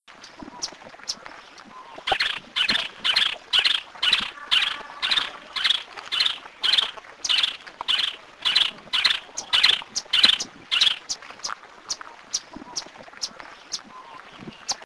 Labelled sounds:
White-bearded Flycatcher (Phelpsia inornata)
- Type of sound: call
- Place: Los Llanos - Hato el Cedral, Venezuela
- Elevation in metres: 90
- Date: 2009-02-01 06:30